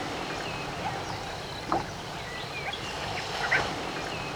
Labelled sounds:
Little Crake (Zapornia parva)
- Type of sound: nocturnal flight call
- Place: Rogliano, Haute-Corse, Corse, France
- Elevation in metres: 0
- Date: 2023-05-02 21:00